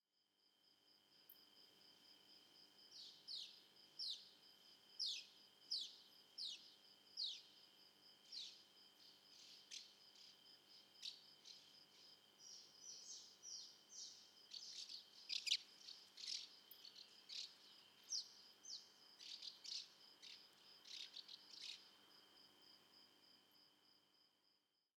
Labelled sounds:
Common House Martin (Delichon urbicum)
- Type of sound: nocturnal flight call
- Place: El Baix Camp (near Riudecols), Tarragona, Catalunya, Spain
- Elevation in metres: 320
- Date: 2021-09-08 01:00